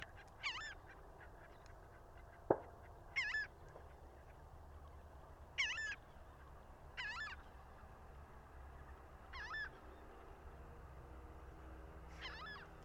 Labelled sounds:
Laughing Gull (Leucophaeus atricilla)
- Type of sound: flight call
- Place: Paredones, Ahome, Sinaloa, Mexico
- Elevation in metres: 0
- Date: 2020-01-12 10:00